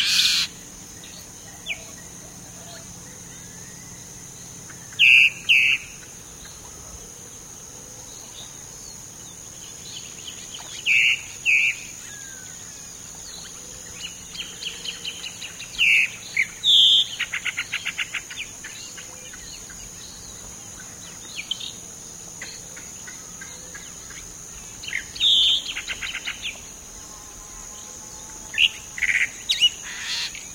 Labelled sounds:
White-banded Mockingbird (Mimus triurus)
- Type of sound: song